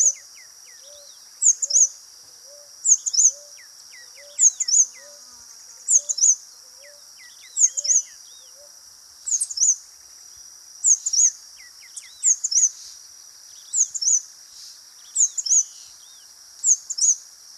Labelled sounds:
Chestnut-vented Conebill (Conirostrum speciosum)
- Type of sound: dawn song